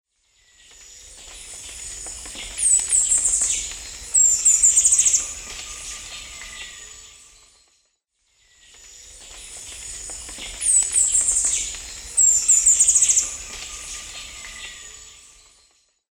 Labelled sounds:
Rufous-tailed Hummingbird (Amazilia tzacatl)
- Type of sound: call, calls
- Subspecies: jucunda
- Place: Esmeraldas: San Miguel, Río Cayapas, Ecuador
- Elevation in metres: 70